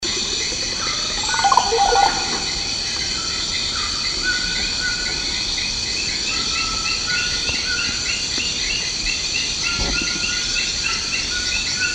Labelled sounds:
Green Oropendola (Psarocolius viridis)
- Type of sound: song
- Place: Reserva Extrativista Alto Juruá. Lago Ceará, Brazil
- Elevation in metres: 220
- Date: 1999-09-21 17:35
- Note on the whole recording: Várzea forest - single bird displaying at top of tree - flutters wings and then bends right forward and calls with head facing ground and tail vertical